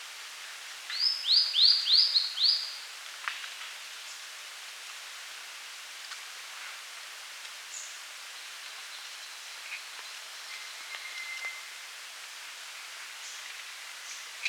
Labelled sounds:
Scarlet Minivet (Pericrocotus speciosus)
- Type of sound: song